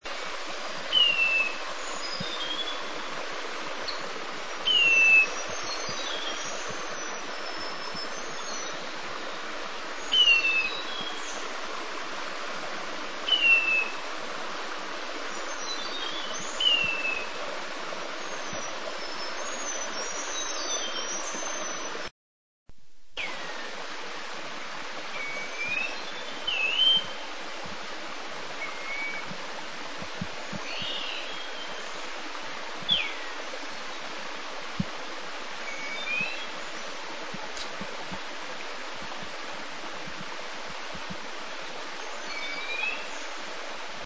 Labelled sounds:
Streaked Wren-Babbler (Gypsophila brevicaudata)
- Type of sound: song
- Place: Bukit Fraser, border of Pahang and Selangor, Malaysia
- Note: Old road